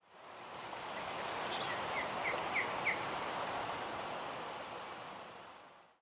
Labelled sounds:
Western Osprey (Pandion haliaetus)
- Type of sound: call
- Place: Nuojua, Vaala, Kainuu, Finland
- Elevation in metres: 100
- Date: 2020-07-11 11:30